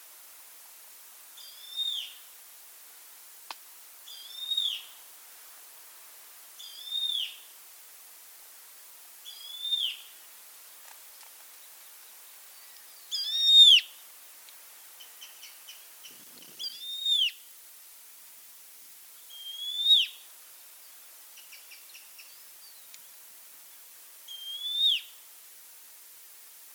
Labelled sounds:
Stripe-backed Antbird (Myrmorchilus strigilatus)
- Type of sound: call